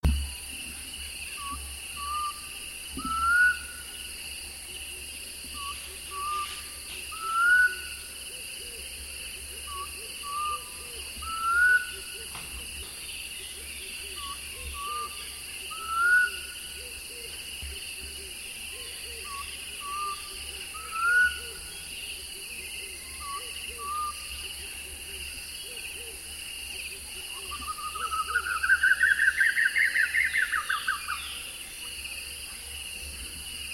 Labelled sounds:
Black Cuckoo (Cuculus clamosus)
- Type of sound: call
- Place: Drotsky's Cabins, Shakawe, Ngamiland North, North West, Botswana
- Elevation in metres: 1000
- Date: 2014-12-30 05:30
- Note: Bird was calling from a forest environment on the banks of the Okavango river